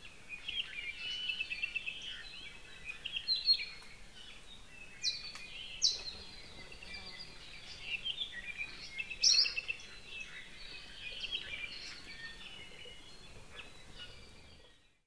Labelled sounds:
Hawaii Creeper (Loxops mana)
- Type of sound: call